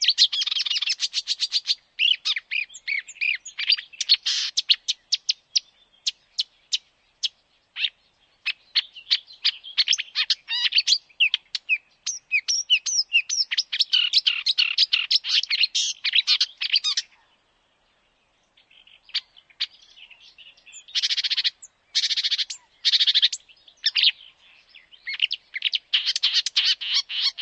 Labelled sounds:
Marsh Warbler (Acrocephalus palustris)